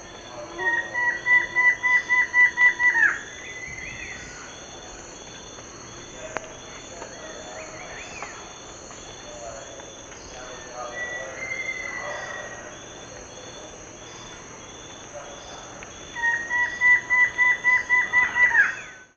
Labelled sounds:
Plain-winged Antshrike (Thamnophilus schistaceus)
- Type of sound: song